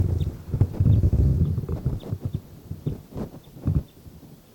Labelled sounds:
Red Crossbill (Loxia curvirostra)
- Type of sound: flight call
- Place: Great Britain, Aberdeenshire, Scotland, United Kingdom
- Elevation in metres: 280
- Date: 2020-03-03 13:30